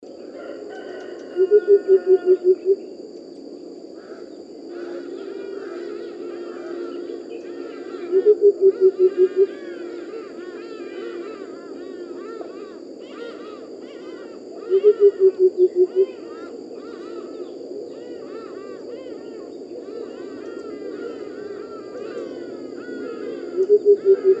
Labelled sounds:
Blue-headed Coucal (Centropus monachus)
- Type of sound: song
- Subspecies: fischeri
- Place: Hippo Point, Kisumu, Kisumu County, Kenya
- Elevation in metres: 1100
- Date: 2018-11-25 06:48